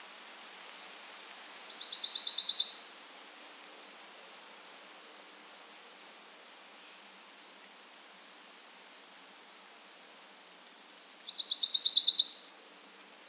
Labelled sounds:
Cerulean Warbler (Setophaga cerulea)